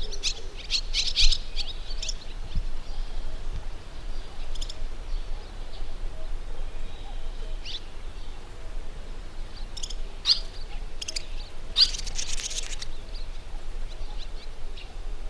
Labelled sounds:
Barn Swallow (Hirundo rustica)